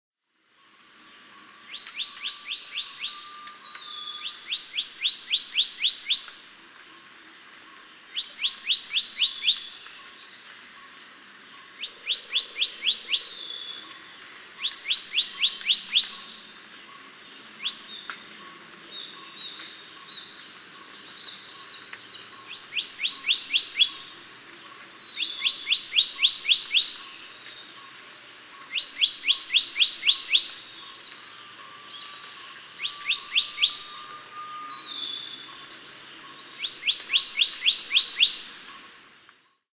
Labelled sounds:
Black-naped Monarch (Hypothymis azurea)
- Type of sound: song
- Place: Rainforest Discovery Center, Sepilok, Sabah, Borneo, Malaysia
- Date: 2017-02-11 06:30